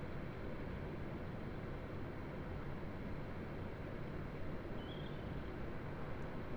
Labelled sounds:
Water Rail (Rallus aquaticus)
- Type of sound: nocturnal flight call
- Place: Beechwood (near Newport), Newport, Wales, United Kingdom
- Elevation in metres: 50
- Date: 2023-09-03
- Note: Early morning before dawn